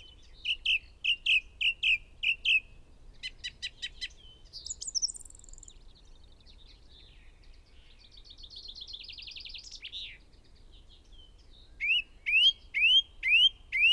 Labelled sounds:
Song Thrush (Turdus philomelos)
- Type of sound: song